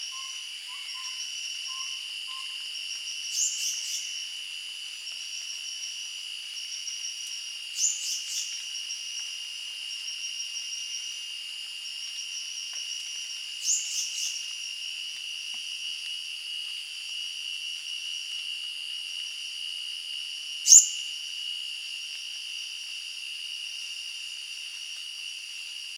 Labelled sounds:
Black-naped Monarch (Hypothymis azurea)